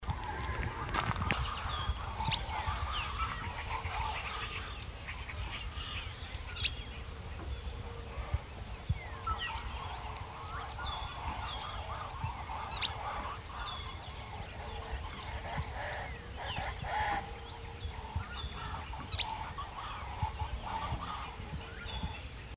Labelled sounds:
Baird's Flycatcher (Myiodynastes bairdii)
- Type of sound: call
- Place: Manabí: Río Ayampe, Ecuador
- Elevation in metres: 50
- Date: 2013-03-14 09:30
- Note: Edge of dry forest